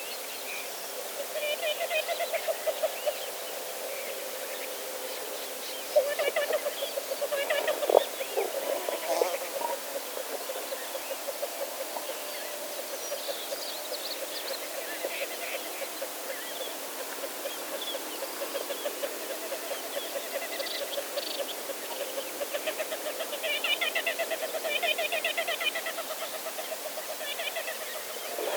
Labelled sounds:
Lesser Nighthawk (Chordeiles acutipennis)
- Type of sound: call
- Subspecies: texensis
- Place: Paredones, Ahome, Sinaloa, Mexico
- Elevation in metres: 0
- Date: 2020-04-26 08:00